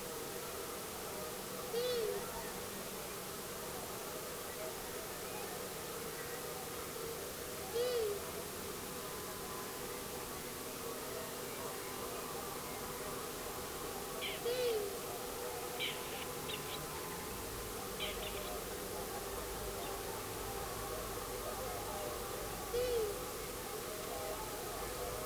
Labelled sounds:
Long-eared Owl (Asio otus)